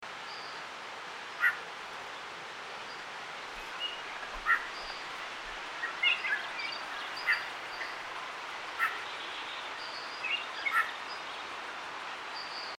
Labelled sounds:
Olive-flanked Ground Robin (Cossypha anomala)
- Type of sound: alarm call
- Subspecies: anomala
- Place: Madzeka Hut, Mt. Mulanje, Southern Region, Malawi
- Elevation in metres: 1800
- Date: 2023-10-01
- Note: around nest